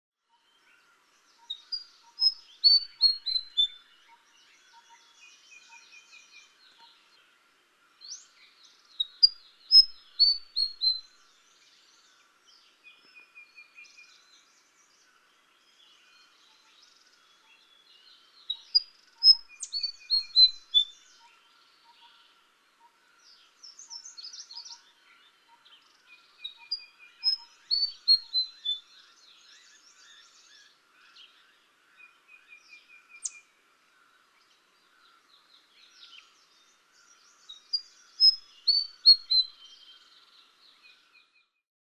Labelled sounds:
White-throated Fantail (Rhipidura albicollis)
- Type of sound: song
- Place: Eagle Nest, Lama camp area, Arrunachal Pradesh, India
- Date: 2018-03-30 06:30